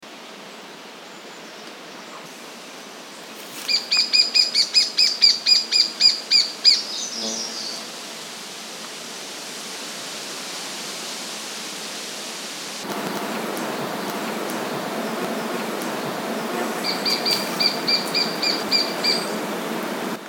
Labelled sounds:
Lesser Spotted Woodpecker (Dryobates minor)
- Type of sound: song
- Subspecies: amurensis
- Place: Maoershan (nr Forest Research Station), Heilongjiang Province, China
- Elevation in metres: 360
- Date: 2012-07-13 09:00
- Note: Singing from high in some birch trees in mixed forest, but never seen. This cut is comprised of two different recordings spliced together, the first when it was close, the second when it had already moved off 50m or so. Identification by voice comparison